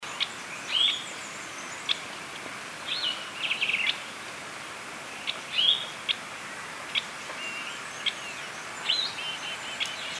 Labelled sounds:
African Goshawk (Accipiter tachiro)
- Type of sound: flight call
- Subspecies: tachiro
- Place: Kirstenbosch Botanical Garden, Cape Town, Western Cape, South Africa
- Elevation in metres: 130
- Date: 2019-10-17 08:24